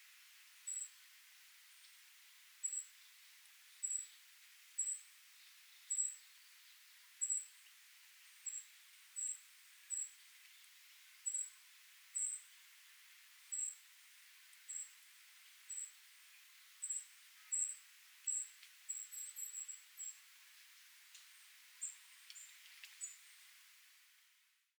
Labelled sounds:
Ferruginous Flycatcher (Muscicapa ferruginea)
- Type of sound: call